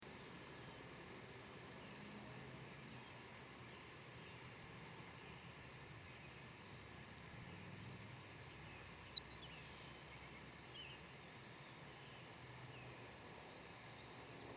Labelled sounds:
Grasshopper Sparrow (Ammodramus savannarum)
- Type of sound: song
- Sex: male
- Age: adult
- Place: Milford Town (near Amherst), Hillsborough County, New Hampshire, United States
- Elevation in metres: 60
- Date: 2020-05-17 11:30
- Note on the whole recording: Cemetery Fields, Amherst NH